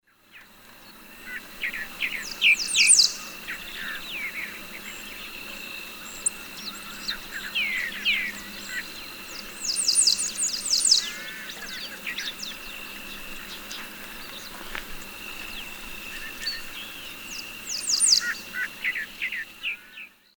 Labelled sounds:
Band-tailed Sierra Finch (Porphyrospiza alaudina)
- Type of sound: song
- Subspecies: humboldti
- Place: Guayas: "Ecuasal", near Salinas, Santa Elena Peninsula, Ecuador
- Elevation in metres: 10